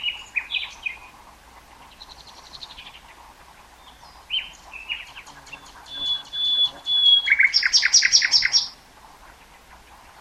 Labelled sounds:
Common Nightingale (Luscinia megarhynchos)
- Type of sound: song